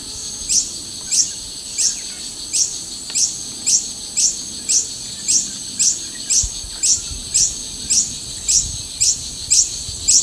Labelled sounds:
Long-billed Hermit (Phaethornis longirostris)
- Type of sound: song